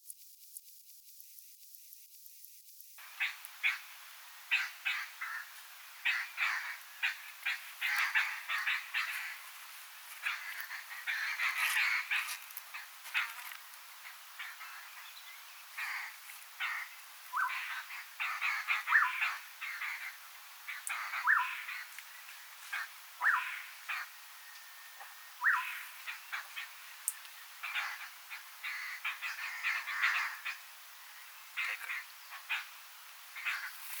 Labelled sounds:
Dusky Babbler (Turdoides tenebrosa)
- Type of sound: call
- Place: Nwoya, Northern Region, Uganda
- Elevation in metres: 650
- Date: 2018-07-29 14:00
- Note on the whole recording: This is the first of three recordings for the same group of 7 to 8 individuals, moving through dense riverine bushes about 10 meters from the Victoria Nile, about 200 meters east of the ferry crossing on the north shore. For the first recording, the group was about 6 meters away with quick views of some individuals. They moved quickly between bushes, with views of the group. For the second recording, they were about 4 meters away. They moved further away and, for the third recording, were 10 meters distant. Afterwords, they moved back toward the river and disappeared